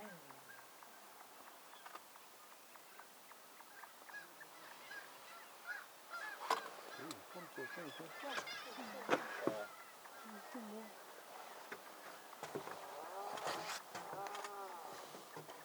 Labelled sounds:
Atlantic Puffin (Fratercula arctica)